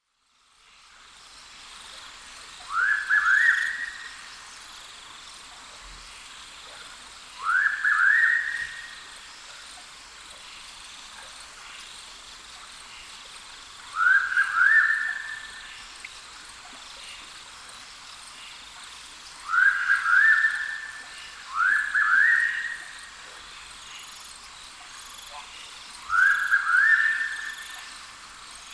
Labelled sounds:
Noisy Pitta (Pitta versicolor)
- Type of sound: song
- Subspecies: versicolor
- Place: Buccarumbi, New South Wales, Australia
- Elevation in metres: 240
- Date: 2015-12-09 03:30
- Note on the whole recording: Two birds calling at night